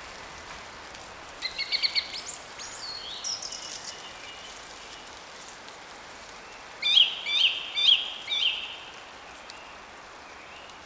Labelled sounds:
Song Thrush (Turdus philomelos)
- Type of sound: song